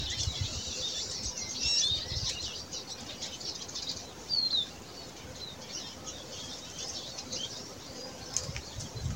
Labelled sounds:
Eurasian Siskin (Spinus spinus)
- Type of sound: call, song, chatter
- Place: Novi Grad, Oprisavci, Općina Oprisavci, Brod-Posavina County, Croatia
- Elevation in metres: 80
- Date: 2022-04-01 13:30